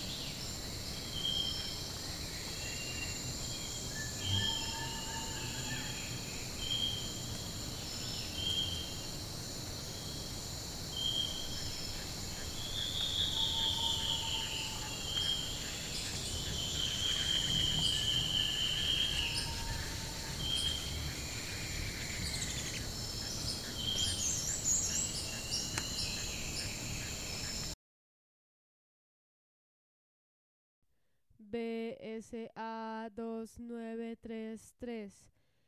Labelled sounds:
Straight-billed Hermit (Phaethornis bourcieri)